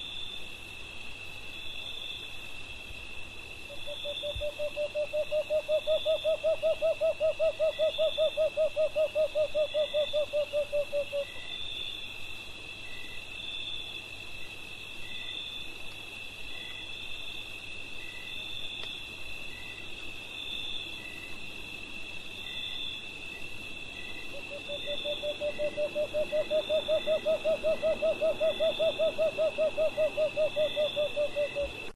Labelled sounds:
Cinnamon Screech Owl (Megascops petersoni)
- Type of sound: song